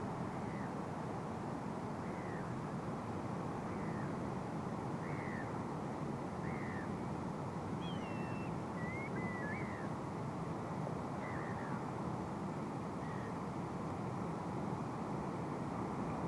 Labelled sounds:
Grey Plover (Pluvialis squatarola)
- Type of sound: nocturnal flight call
- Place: Ballyvoge, Cork, County Cork, Ireland
- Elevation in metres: 50
- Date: 2022-01-24 05:29